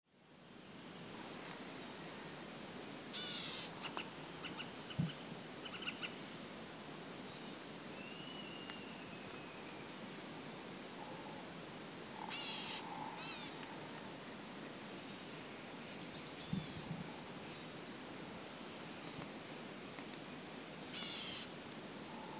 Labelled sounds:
White-browed Gnatcatcher (Polioptila bilineata)
- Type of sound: call
- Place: Reserva Natural La Ceiba (Zapotillo - Loja) Cabeza de Toro, Ecuador
- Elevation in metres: 460
- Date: 2014-09-04 08:00